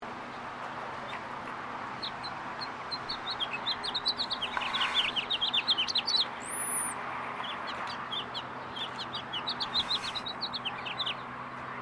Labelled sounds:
House Finch (Haemorhous mexicanus)
- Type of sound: song
- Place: Tucson, Pima County, Arizona, United States
- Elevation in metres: 700
- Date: 2019-03-04 09:00